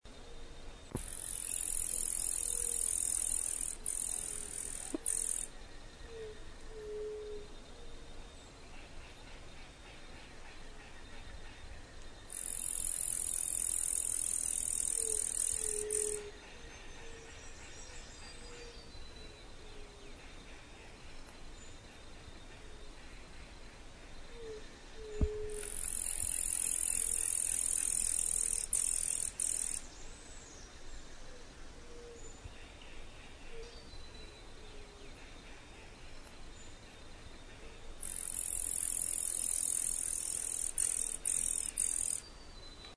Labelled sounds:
Gilded Sapphire (Hylocharis chrysura)
- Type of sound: song
- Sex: male
- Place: Parque Nacional Chaco, Sargento Cabral Department, Chaco Province, Argentina
- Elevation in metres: 80
- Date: 1998-08-22 08:30
- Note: Songs of a perched territorial hummingbird. It visited bromeliad flowers and those of two climbing plants (Tropaeolum and sachaguasca)